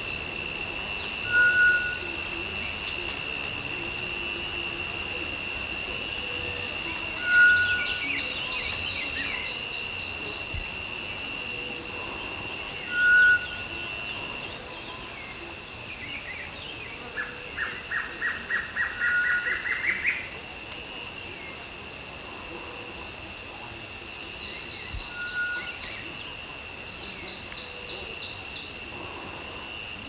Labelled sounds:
Cinereous Tinamou (Crypturellus cinereus)
- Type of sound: Song